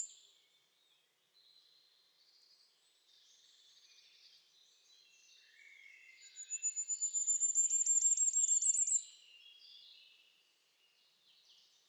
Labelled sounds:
Common Firecrest (Regulus ignicapilla)
- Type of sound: song